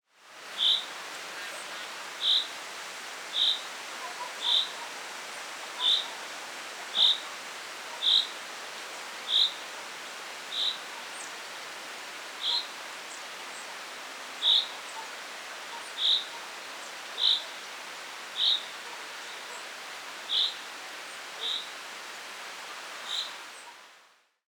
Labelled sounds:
Common Chaffinch (Fringilla coelebs)
- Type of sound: rain call
- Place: Nehrovets', Mizhhirs'kyi district, Zakarpattia Oblast, Ukraine
- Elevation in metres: 600
- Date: 2023-05-08 19:20